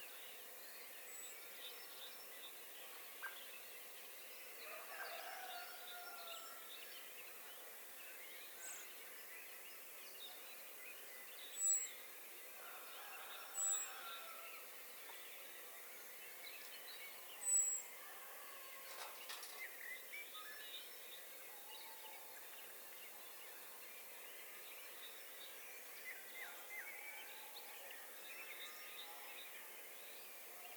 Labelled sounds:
Common Blackbird (Turdus merula)